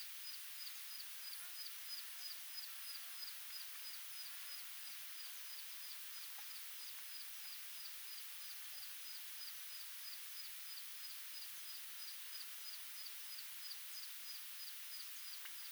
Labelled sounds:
River Prinia (Prinia fluviatilis)
- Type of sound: song